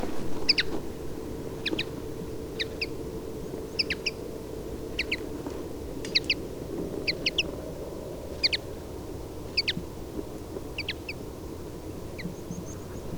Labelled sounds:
Common Linnet (Linaria cannabina)
- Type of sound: flight call
- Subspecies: cannabina
- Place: Hohenroda, Sachsen, Germany
- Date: 2017-01-25